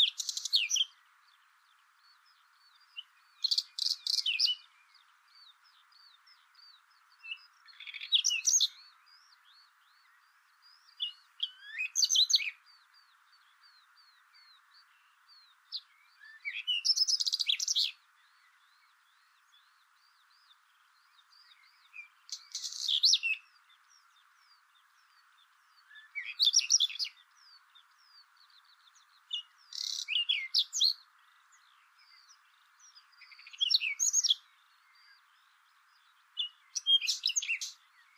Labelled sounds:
Whinchat (Saxicola rubetra)
- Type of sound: song